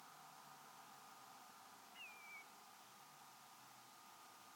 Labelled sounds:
Grey Plover (Pluvialis squatarola)
- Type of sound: nocturnal flight call
- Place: Panazol, Haute-Vienne, Nouvelle-Aquitaine, France
- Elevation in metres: 300
- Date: 2023-11-17 01:59